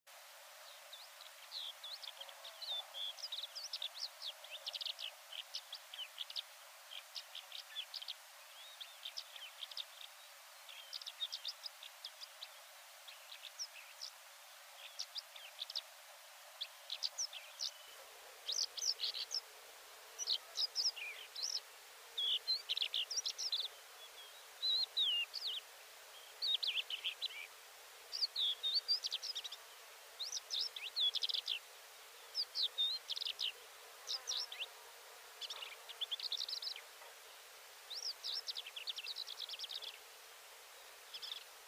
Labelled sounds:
Greater Short-toed Lark (Calandrella brachydactyla)
- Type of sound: call
- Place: brazo del este, sevilla, andalucía, Spain
- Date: 2016-07-05
- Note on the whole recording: Grabado en un valdío con algunos almajos cerca de una marisma arrocera